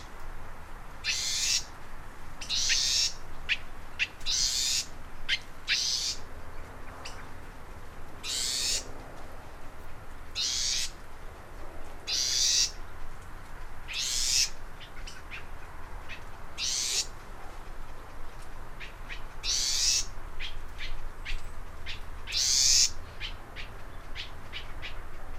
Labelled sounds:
Bewick's Wren (Thryomanes bewickii)
- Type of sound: call